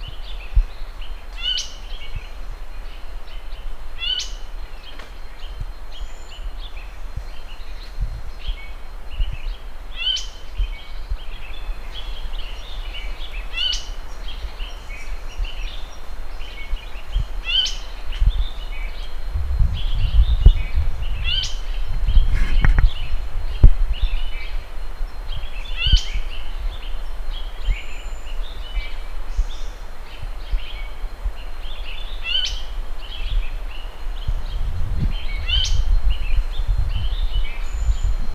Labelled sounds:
Olive Bulbul (Iole viridescens)
- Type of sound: call